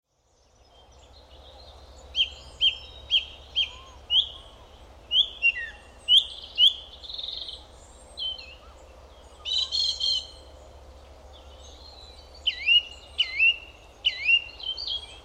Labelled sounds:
Song Thrush (Turdus philomelos)
- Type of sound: song
- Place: Lagoa e arredores de Bodeira, San Vicente, O Grove, Galicia, Spain
- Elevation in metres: 0
- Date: 2022-06-13 19:30